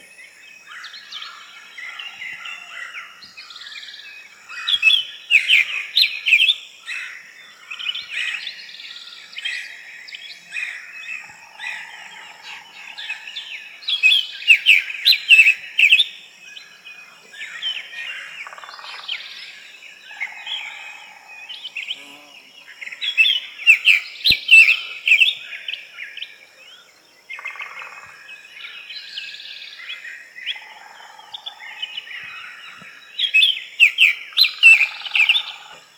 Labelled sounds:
Summer Tanager (Piranga rubra)
- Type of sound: song
- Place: Mayo, Lafayette County, Florida, United States
- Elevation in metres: 10
- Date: 2019-04-07 08:00
- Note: Bird was repeating this series of slurred whistles from high in Slash Pine (Pinus elliotti) over relatively open ground which underwent prescribed fire one year ago. Many birds in background but EATO and woodpecker drumming are most distinguishable. Noise reduction applied in Audacity